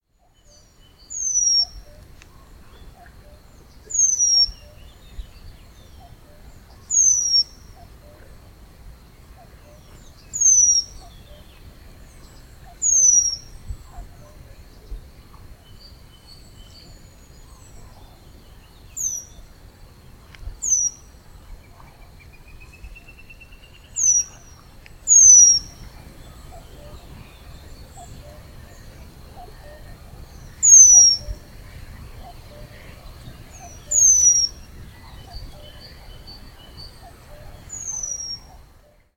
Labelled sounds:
Eurasian Penduline Tit (Remiz pendulinus)
- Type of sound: call
- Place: Vardarac, Općina Bilje, Osijek-Baranja County, Croatia
- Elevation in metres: 80
- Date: 2014-04-24 07:30